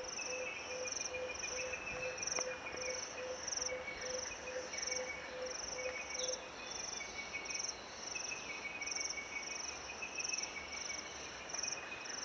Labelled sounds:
Hairy-breasted Barbet (Tricholaema hirsuta)
- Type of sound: song